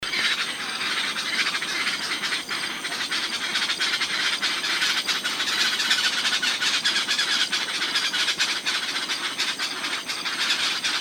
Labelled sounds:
Roviana Rail (Hypotaenidia rovianae)
- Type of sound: song
- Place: near Hambere, Kolombangara, New Georgia Group, Western Province, Solomon Islands
- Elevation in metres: 20
- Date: 2015-09-08 07:25